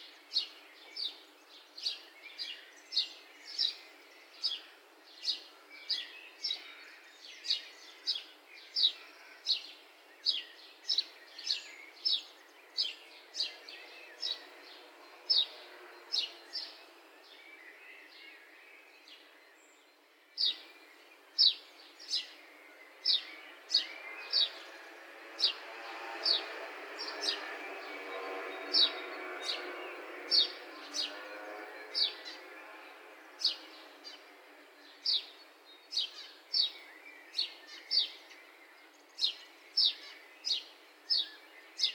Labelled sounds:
House Sparrow (Passer domesticus)